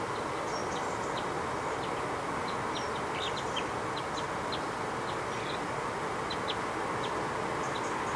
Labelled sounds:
Red Crossbill (Loxia curvirostra)
- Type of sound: flight call
- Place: Great Britain (near Shirley), West Midlands, England, United Kingdom
- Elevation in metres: 130
- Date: 2020-10-15 08:00
- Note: Bird recorded during an 'audmig' session (i.e. running the sound recorder without being physically present) flying over a suburban housing estate. Applied a little high pass filter to reduce traffic noise. Pretty confident it is a crossbill call but there is an odd little note in the middle. Not yet determined call form